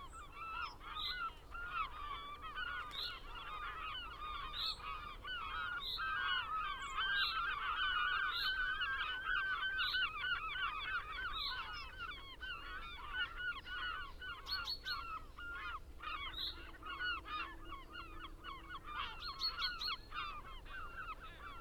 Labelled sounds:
European Herring Gull (Larus argentatus)